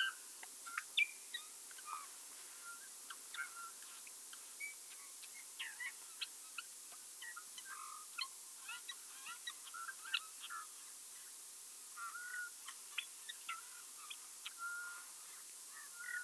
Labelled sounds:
Eurasian Bullfinch (Pyrrhula pyrrhula)
- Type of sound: song